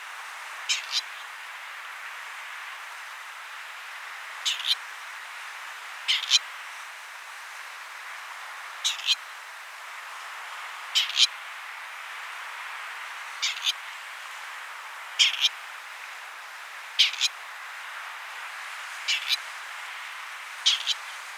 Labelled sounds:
Grey Partridge (Perdix perdix)
- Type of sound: call
- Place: Gedser Odde, Gedser Point, most southern point of Scandinavia, Denmark
- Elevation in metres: 8
- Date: 2014-04-17 05:21
- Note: The species is possible extinct from the area but hunters have re-introduced the species (though not sure if it is the same subspecies - likely not). The call as I have understood is part of or very like the song so not sure what to put here (call or song)